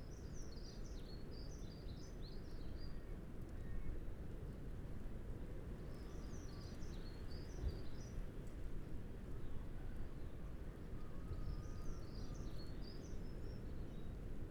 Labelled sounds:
Common Chaffinch (Fringilla coelebs)